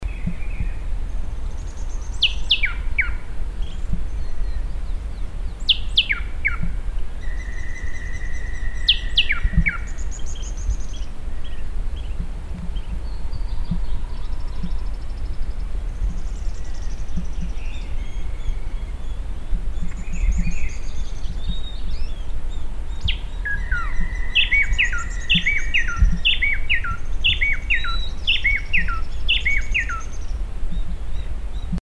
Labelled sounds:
Long-billed Wren (Cantorchilus longirostris)
- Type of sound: call, song
- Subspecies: longirostris
- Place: Serra do Mar State Park. Curucutú, Brazil
- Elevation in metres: 800
- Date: 2010-10-12 07:00